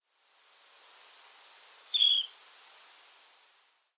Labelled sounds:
Dunlin (Calidris alpina)
- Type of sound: flight call
- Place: Arnhem, Arnhem, Gelderland, Netherlands
- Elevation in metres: 10
- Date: 2017-09-27 06:03